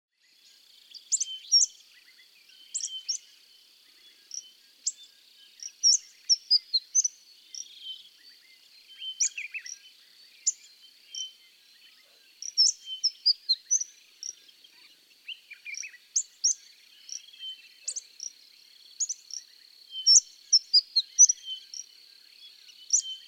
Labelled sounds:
Short-winged Cisticola (Cisticola brachypterus)
- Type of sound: song
- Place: Entrance road Nyika NP, Malawi
- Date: 2017-12-12 05:30